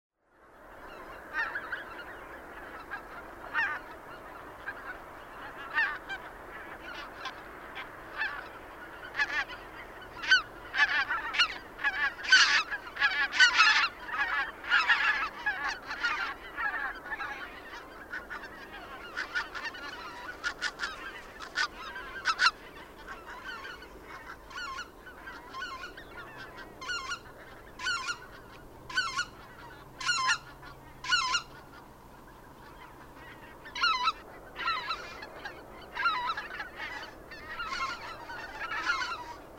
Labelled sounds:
Greater White-fronted Goose (Anser albifrons)
- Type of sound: flight call
- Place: Uitkerkse polders, West-Vlaanderen, Belgium
- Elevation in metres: 0
- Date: 2021-01-09 10:00